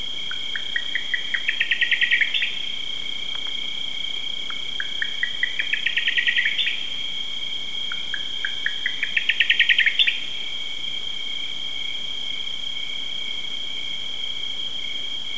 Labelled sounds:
Buff-collared Nightjar (Antrostomus ridgwayi)
- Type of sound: song
- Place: Lower California Gulch, Santa Cruz County, Arizona, United States
- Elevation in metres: 1100
- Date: 2015-06-04 20:10
- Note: Recording amplified otherwise unaltered. First long song of the night soon after sunset (earlier a couple birds sang briefly). No playback used at all. Weather was overcast with some drizzle soon after. Less than an hour after sunset had gotten quiet. Same individual as XC249323 and XC282213 (this recording was immediately before this recording)